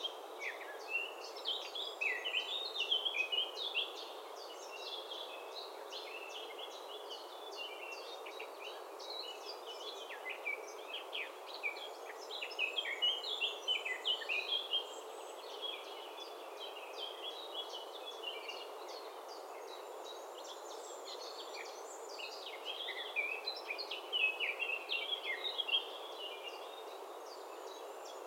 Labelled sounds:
Eurasian Blackcap (Sylvia atricapilla)
- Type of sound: song